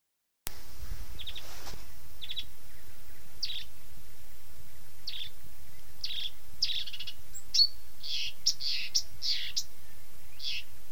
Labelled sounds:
Marsh Warbler (Acrocephalus palustris)
- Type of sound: song
- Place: Torring, Hedensted, Central Denmark Region, Denmark
- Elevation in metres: 50
- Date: 2014-05-26 01:00
- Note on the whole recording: Text from : ID Unknown from Denmark : "The Acrocephalus was singing from a group of shrubs near the path. I´t might just be a Acrocephalus palustris singing slowly, but I had the Acrocephalus dumetorum in mind. So the question is, is it an ordinary specie or? I had a couple of palustris just before this bird."